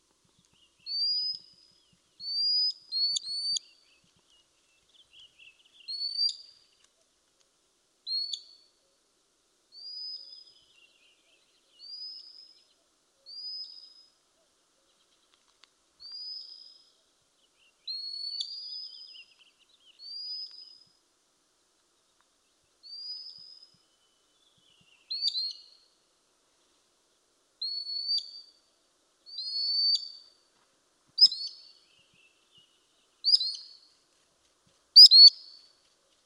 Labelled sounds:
Common Sandpiper (Actitis hypoleucos)
- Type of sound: call
- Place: Palojoki, Hetta, Finland
- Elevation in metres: 307
- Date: 2012-06-29 03:40
- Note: Flying over small lake